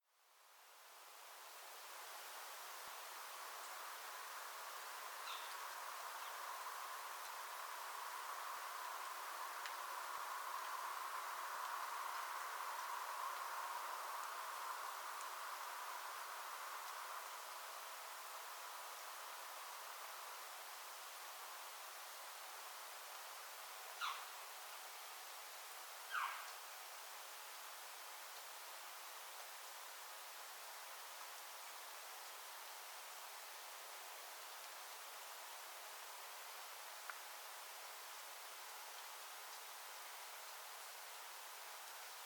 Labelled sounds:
Boreal Owl (Aegolius funereus)
- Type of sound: nocturnal flight call
- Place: Hällögern; Västerbotten, Sweden
- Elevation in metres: 20
- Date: 2020-09-29 05:30